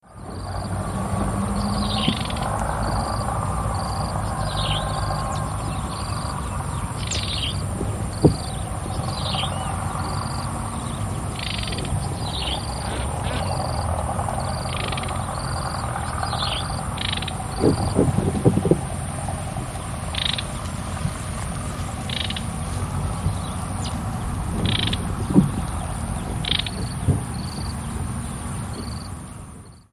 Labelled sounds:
Manchurian Reed Warbler (Acrocephalus tangorum)
- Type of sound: call
- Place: Chuping, Perlis, Perlis, Malaysia
- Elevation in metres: 50
- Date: 2017-11-18 09:30